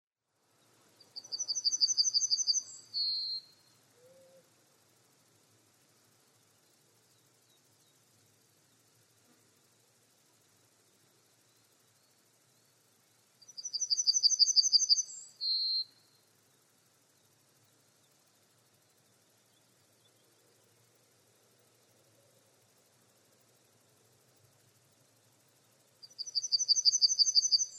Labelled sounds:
Yellowhammer (Emberiza citrinella)
- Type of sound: song
- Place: Nåsten, Uppland, Sweden
- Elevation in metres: 50
- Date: 2011-06-30 14:00